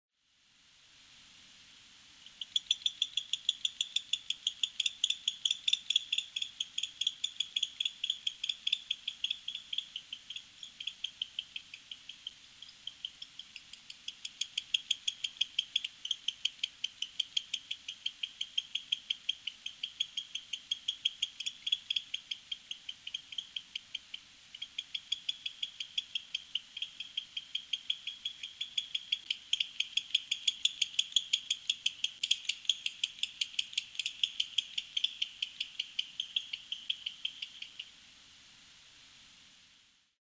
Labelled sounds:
American Barn Owl (Tyto furcata)
- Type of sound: song
- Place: Parque Nacional Lanin (Lago Quillen)_Neuquen, Argentina
- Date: 2004-01-31